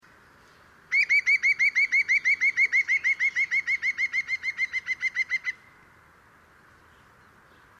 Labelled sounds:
Iberian Green Woodpecker (Picus sharpei)
- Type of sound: song
- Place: Albatàrrec, Lleida, Catalonia, Spain
- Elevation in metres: 150
- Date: 2012-01-07 12:37